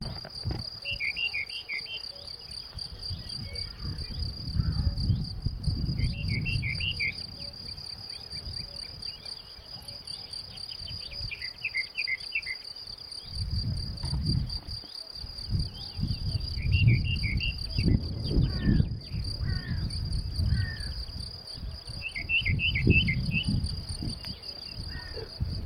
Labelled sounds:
Western Orphean Warbler (Curruca hortensis)
- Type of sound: song
- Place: Sierra de Béjar (near Valverde de Valdelacasa), Salamanca, Castilla y León, Spain
- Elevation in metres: 750
- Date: 2021-05-28 10:00
- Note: Es una mejora editada con Audacity de la grabación xc652512 de una Curruca mirlona occidental que subí hace un par de días